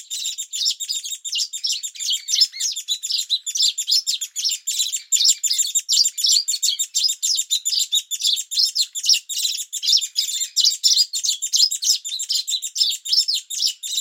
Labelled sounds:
Santa Marta Warbler (Myiothlypis basilica)
- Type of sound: song